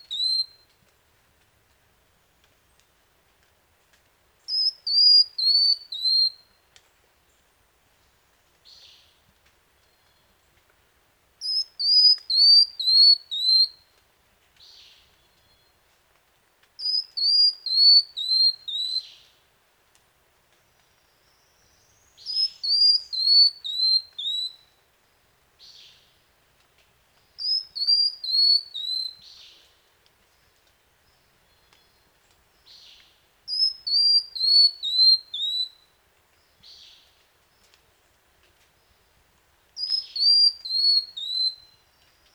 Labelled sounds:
Dusky Leaftosser (Sclerurus obscurior)